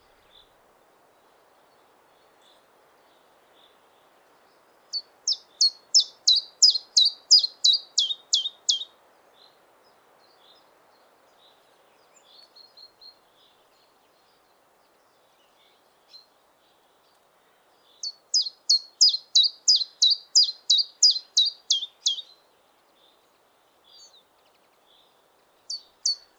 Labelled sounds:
Common Chiffchaff (Phylloscopus collybita)
- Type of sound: song